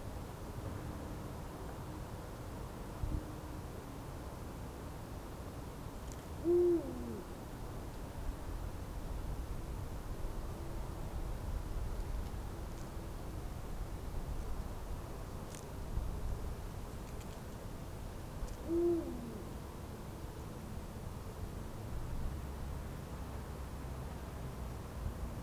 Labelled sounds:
Eurasian Eagle-Owl (Bubo bubo)
- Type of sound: song